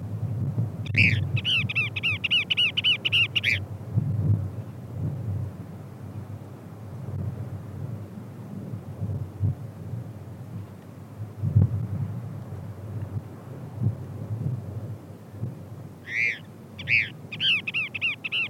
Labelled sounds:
Cassin's Kingbird (Tyrannus vociferans)
- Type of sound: song